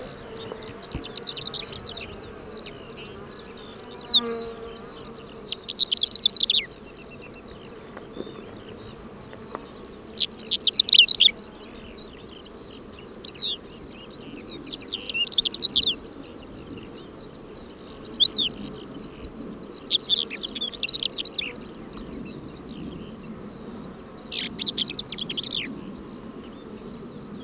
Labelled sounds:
Greater Short-toed Lark (Calandrella brachydactyla)
- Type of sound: song
- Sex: male
- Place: Arrondissement de Forcalquier (near Valensole), Alpes-de-Haute-Provence, Provence-Alpes-Côte d'Azur, France
- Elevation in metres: 500
- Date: 2021-06-06 10:15